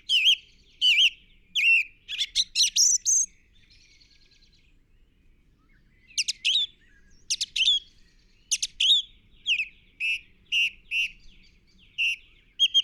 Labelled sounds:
Song Thrush (Turdus philomelos)
- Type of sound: song